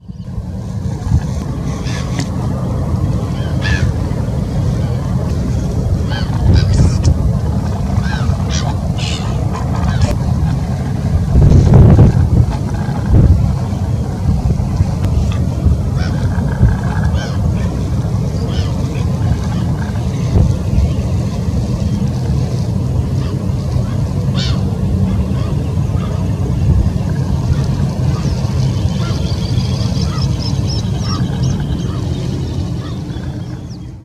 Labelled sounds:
Grey-headed Gull (Chroicocephalus cirrocephalus)
- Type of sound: song
- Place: Puerto de Salto, Uruguay
- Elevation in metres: 10
- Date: 2021-07-20 10:00